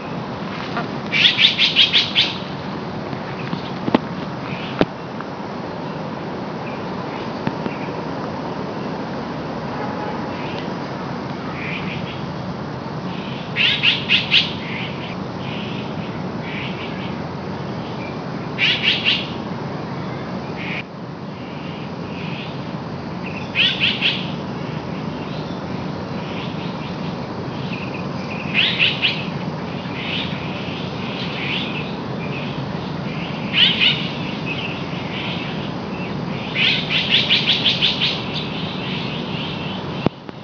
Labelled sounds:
Azure-winged Magpie (Cyanopica cyanus)
- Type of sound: call
- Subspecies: cyanus
- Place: Shanghai Science & Technology Museum (near Shanghai), Shanghai, China
- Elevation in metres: 10
- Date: 2014-07-16 16:00